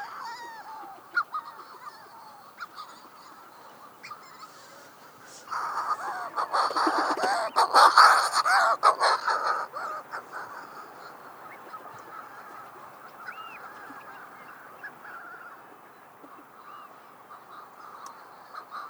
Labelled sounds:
Manx Shearwater (Puffinus puffinus)
- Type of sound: Night flight calling